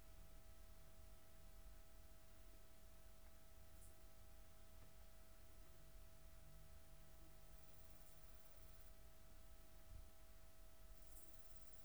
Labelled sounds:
Pyrenean Bush-cricket (Antaxius hispanicus)